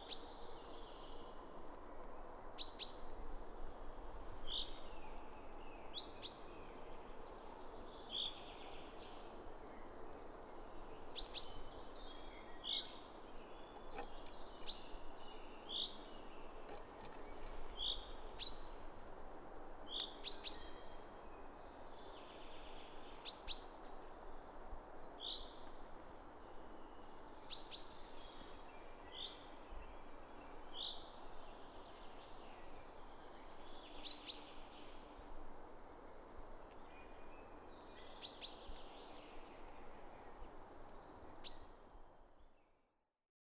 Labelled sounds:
Common Chaffinch (Fringilla coelebs)
- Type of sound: call